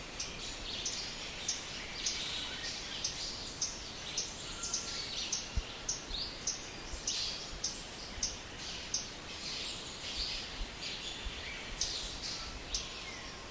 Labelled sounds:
Common Tody-Flycatcher (Todirostrum cinereum)
- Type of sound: call
- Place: Chocoyero - El Brujo Reserva Natural, Nicaragua
- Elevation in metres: 480
- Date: 2017-04-04 09:00